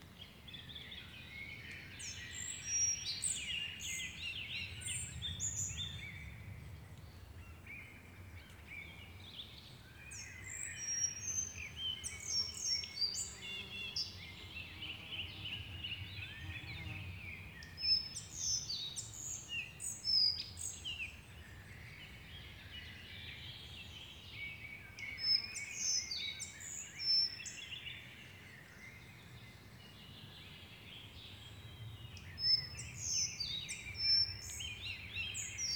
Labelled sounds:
Collared Flycatcher (Ficedula albicollis)
- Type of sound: song